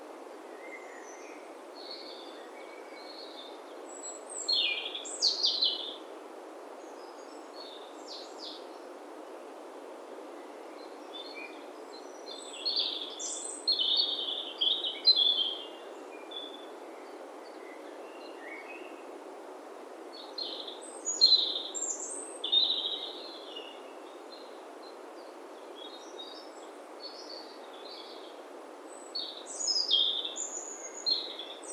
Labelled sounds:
European Robin (Erithacus rubecula)
- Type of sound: song